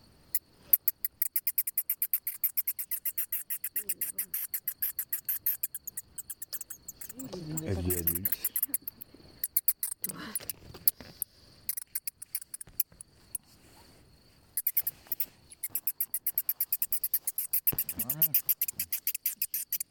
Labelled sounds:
Leisler's Noctule (Nyctalus leisleri)
- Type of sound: distress call